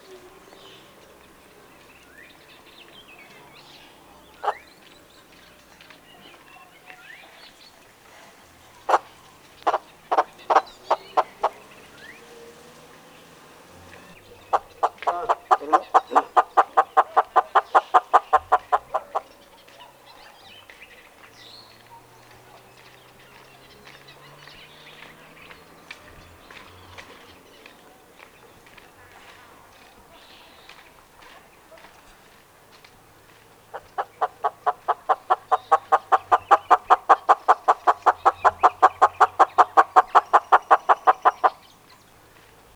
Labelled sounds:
Eastern Yellow-billed Hornbill (Tockus flavirostris)
- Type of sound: call